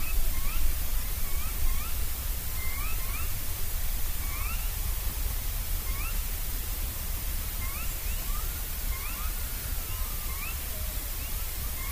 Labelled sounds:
Sora (Porzana carolina)